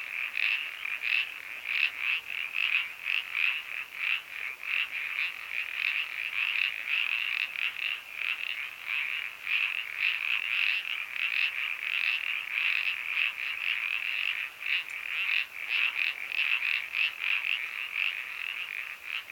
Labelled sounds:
Iberian parsley frog (Pelodytes ibericus)
- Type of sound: advertisement call